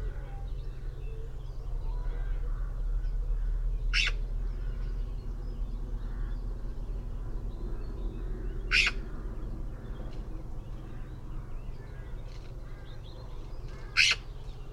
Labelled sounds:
Eurasian Magpie (Pica pica)
- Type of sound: call